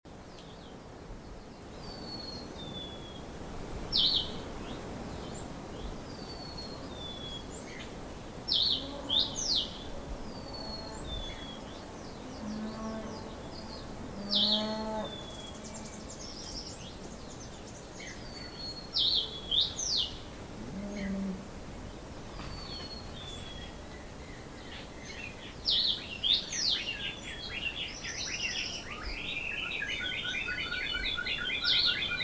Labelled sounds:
Slaty Brushfinch (Atlapetes schistaceus)
- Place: La Cristalina, Colombia
- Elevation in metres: 3300
- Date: 2002-02-20